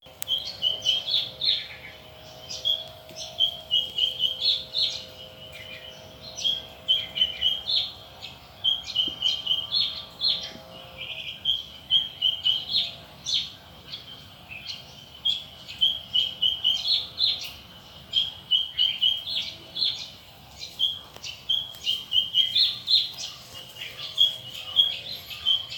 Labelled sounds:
White-throated Honeyeater (Melithreptus albogularis)
- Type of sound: dawn song
- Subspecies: albogularis
- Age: adult
- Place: Charles Darwin University, Darwin Municipality, Northern Territory, Australia
- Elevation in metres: 10
- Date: 2021-06-23 06:35